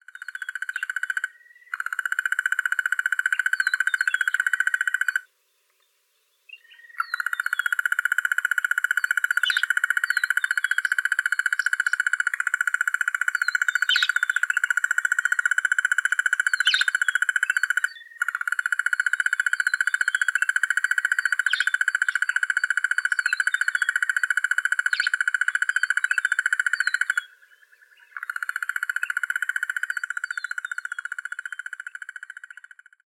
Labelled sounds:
Crested Barbet (Trachyphonus vaillantii)
- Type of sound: call
- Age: adult
- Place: City of Matlosana (near Klerksdorp), Southern DC, North West, South Africa
- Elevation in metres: 1400
- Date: 2021-03-02 06:30
- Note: Calling from well wooded area